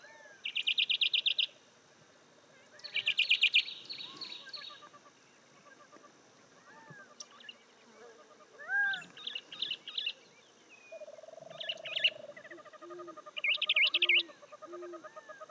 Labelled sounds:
Lesser Nighthawk (Chordeiles acutipennis)